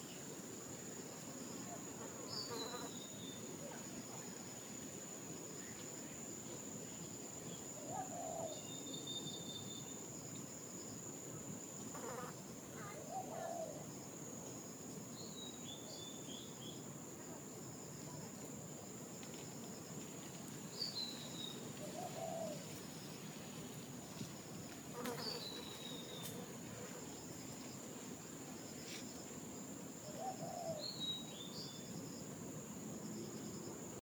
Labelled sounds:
Blue-and-white Flycatcher (Cyanoptila cyanomelana)
- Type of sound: song